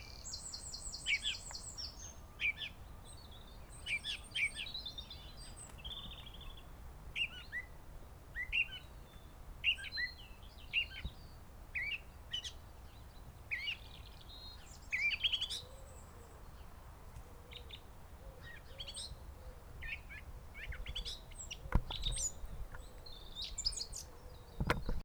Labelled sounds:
Eurasian Blackcap (Sylvia atricapilla)
- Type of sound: song